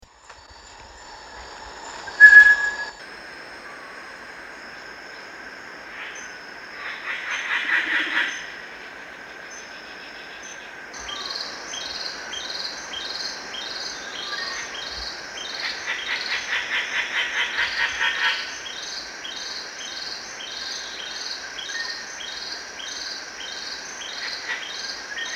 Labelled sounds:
Bornean Black Magpie (Platysmurus aterrimus)
- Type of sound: song
- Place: Danum Valley, Sabah, Borneo, Malaysia
- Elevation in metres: 240
- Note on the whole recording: score for fluting call